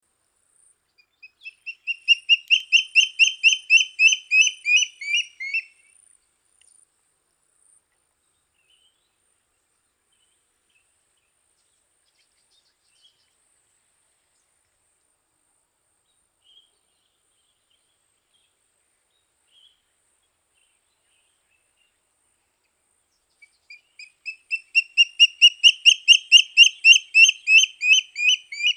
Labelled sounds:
Senegal Thick-knee (Burhinus senegalensis)
- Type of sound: call
- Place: Baro River, 3 km east of Gambela, Ethiopia
- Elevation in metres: 440
- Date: 2014-12-16 16:30
- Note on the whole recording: calls from a single bird at close range along the edge of a large river